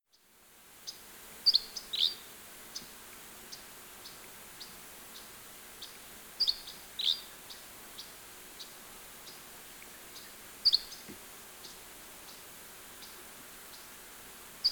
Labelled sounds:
American Dusky Flycatcher (Empidonax oberholseri)
- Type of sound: song
- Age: adult
- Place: Chilco Lake north end, British Columbia, Canada
- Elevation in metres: 1300
- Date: 1997-07-31 09:00
- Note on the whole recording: Stereo. Two Sennheiser directional mics. Analog recording using cassette tape